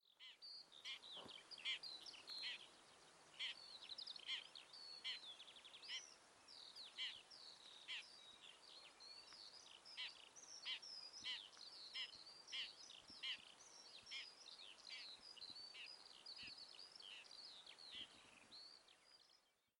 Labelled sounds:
Red-backed Shrike (Lanius collurio)
- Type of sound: song
- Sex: male
- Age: adult
- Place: Arnhem, Arnhem, Gelderland, Netherlands
- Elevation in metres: 50
- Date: 2023-05-22 13:30
- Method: in the hand
- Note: Calling from different treetops throughout the area